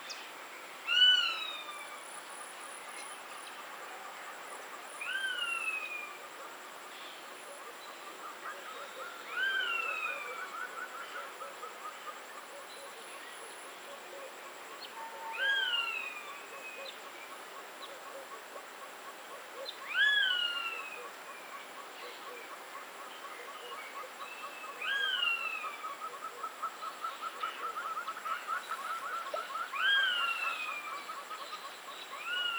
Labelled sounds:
Lizard Buzzard (Kaupifalco monogrammicus)
- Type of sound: call
- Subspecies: monogrammicus
- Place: Le Firdou, Kolda, Casamance, Senegal
- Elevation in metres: 10
- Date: 2019-05-14 18:30